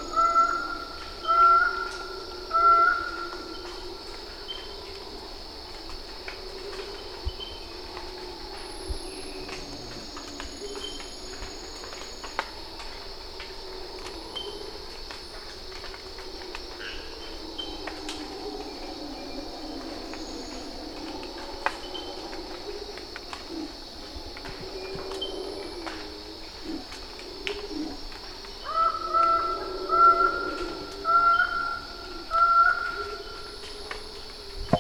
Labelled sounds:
Slaty-backed Forest Falcon (Micrastur mirandollei)
- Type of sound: song